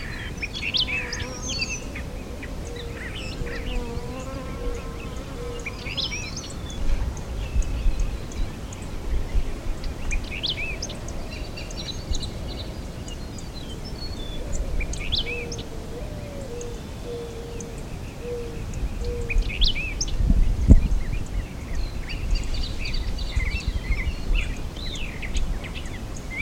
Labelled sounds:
White-eyed Vireo (Vireo griseus)
- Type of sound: song